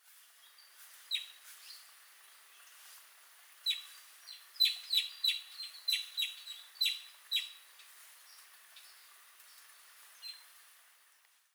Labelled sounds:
Village Weaver (Ploceus cucullatus)
- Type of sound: call
- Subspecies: nigriceps
- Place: Diani Beach, Kwale County, Kenya
- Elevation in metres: 10
- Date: 2020-01-26 11:00